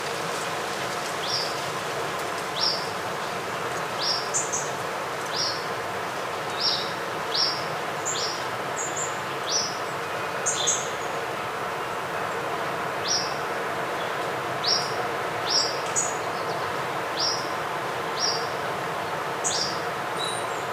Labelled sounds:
Common Chiffchaff (Phylloscopus collybita)
- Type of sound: call
- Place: Montpellier, Hérault, Occitanie, France
- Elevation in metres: 40
- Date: 2023-10-05 08:20